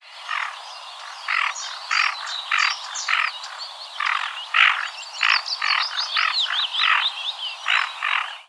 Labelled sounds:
Tufted Duck (Aythya fuligula)
- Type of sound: call
- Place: Suederholmer Moor, Heide, Dithmarschen, Germany
- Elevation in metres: 1
- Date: 2011-04-24